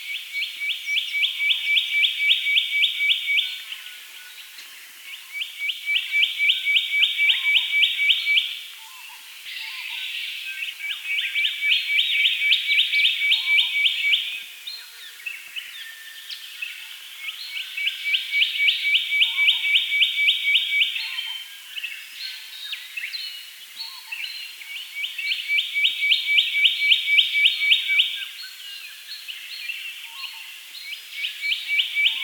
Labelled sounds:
Spotted Quail-thrush (Cinclosoma punctatum)
- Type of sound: song